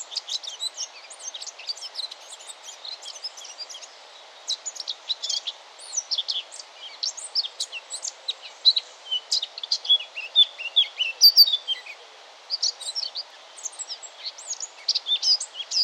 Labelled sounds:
Eurasian Blackcap (Sylvia atricapilla)
- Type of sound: song